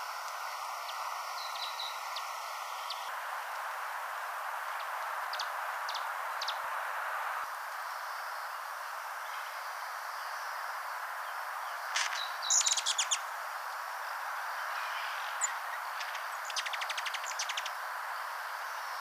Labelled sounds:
Lucifer Sheartail (Calothorax lucifer)
- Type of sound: call